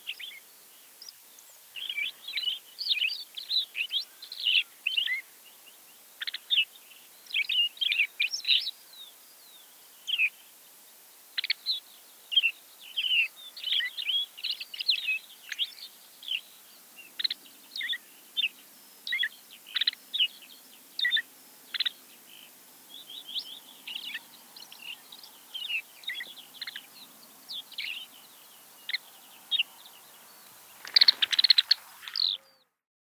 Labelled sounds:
Lapland Longspur (Calcarius lapponicus)
- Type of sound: song